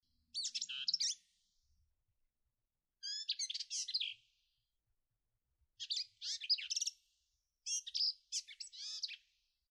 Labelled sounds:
Dwarf Vireo (Vireo nelsoni)
- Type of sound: song
- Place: Ocotlán, Jalisco, Mexico
- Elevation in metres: 2000
- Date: 2016-04-23 12:00